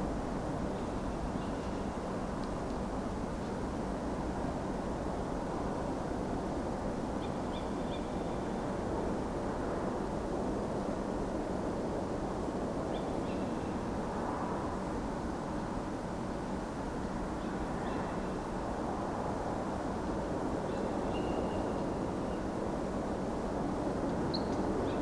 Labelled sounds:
Ortolan Bunting (Emberiza hortulana)
- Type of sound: nocturnal flight call